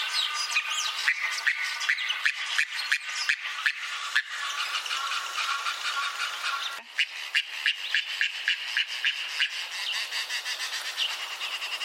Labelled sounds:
African Darter (Anhinga rufa)
- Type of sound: call
- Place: Port Alfred, Western District, Eastern Cape, South Africa
- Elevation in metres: 20
- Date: 2016-07-09 16:00
- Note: Two birds seen sitting in trees on the edge of a small pond